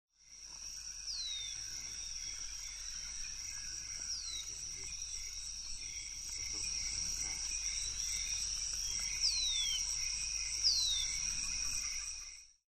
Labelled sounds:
Slender-billed Greenbul (Stelgidillas gracilirostris)